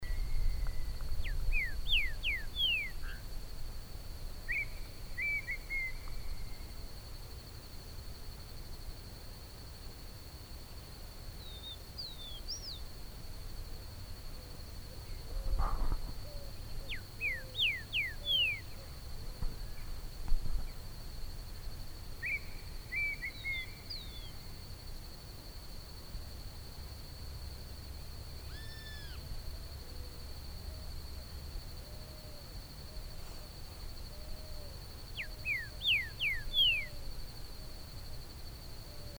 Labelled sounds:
Green-winged Saltator (Saltator similis)
- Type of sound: song
- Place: Campo Avalos, Rio Mirinay-cerca Casco Cambai, Monte Caseros, Corrientes, Argentina
- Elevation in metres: 80
- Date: 2010-08-19